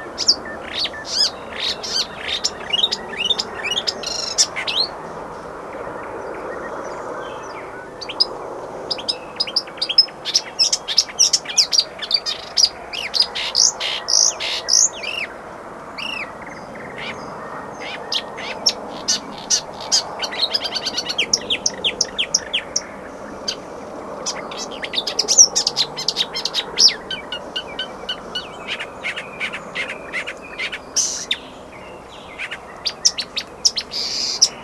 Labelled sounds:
Marsh Warbler (Acrocephalus palustris)
- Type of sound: song